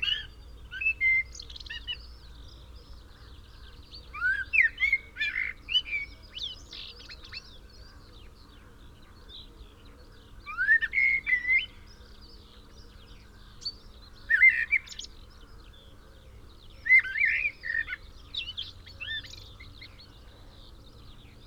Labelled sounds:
Common Blackbird (Turdus merula)
- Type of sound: song